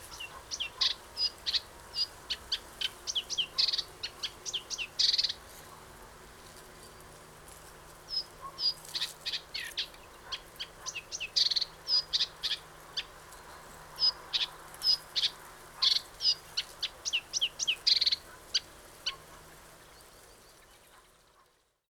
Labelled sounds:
Eurasian Reed Warbler (Acrocephalus scirpaceus)